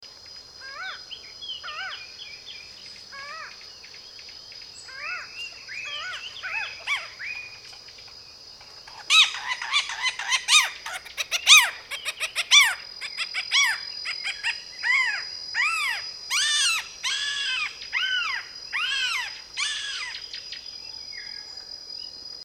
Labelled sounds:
Racket-tailed Roller (Coracias spatulatus)
- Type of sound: song
- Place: Mwekera Forestry College, Kitwe, Copperbelt, Zambia
- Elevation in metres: 1200
- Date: 2023-10-14